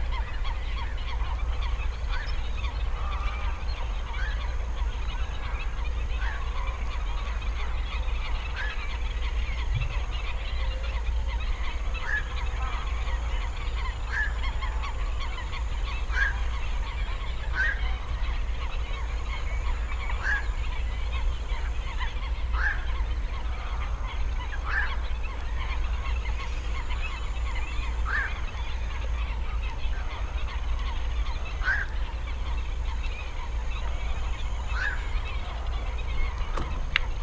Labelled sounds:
Black-crowned Night Heron (Nycticorax nycticorax)
- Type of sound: flight call